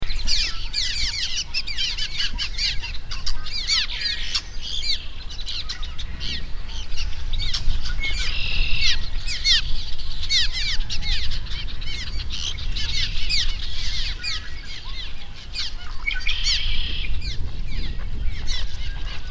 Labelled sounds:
American Cliff Swallow (Petrochelidon pyrrhonota)
- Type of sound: call
- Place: Cheyenne Bottoms, Barton County, Kansas, United States
- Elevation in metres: 550
- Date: 2017-05-11 08:12